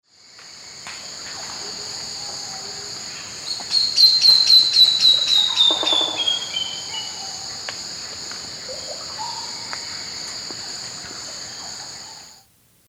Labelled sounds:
Black-tailed Leaftosser (Sclerurus caudacutus)
- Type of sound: song
- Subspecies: brunneus
- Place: Orellana: s-bank Río Napo: between Añangu and Laguna Añangu, Ecuador
- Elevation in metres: 230
- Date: 1996-01-27 08:55